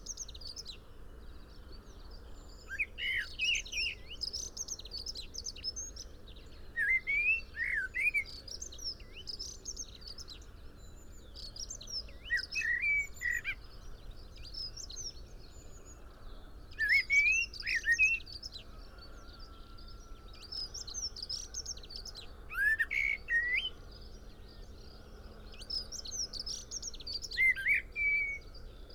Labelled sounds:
Common Blackbird (Turdus merula)
- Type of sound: song